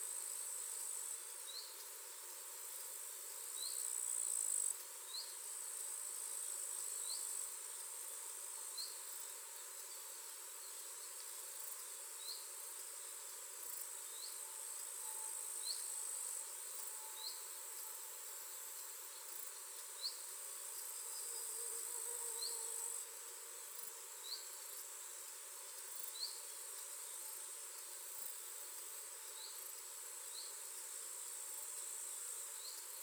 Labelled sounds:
Common Chiffchaff (Phylloscopus collybita)